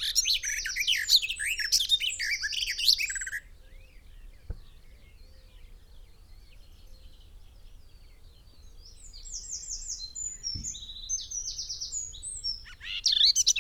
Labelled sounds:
Garden Warbler (Sylvia borin)
- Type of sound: song